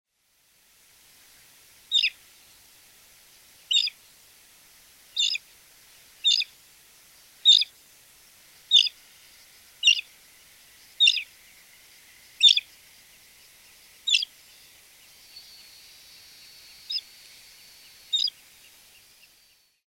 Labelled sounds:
Cabot's Tern (Thalasseus acuflavidus)
- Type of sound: call
- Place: Alrededores desembocadura arroyo Maldonado, Maldonado, Uruguay
- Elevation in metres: 0
- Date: 2005-02-18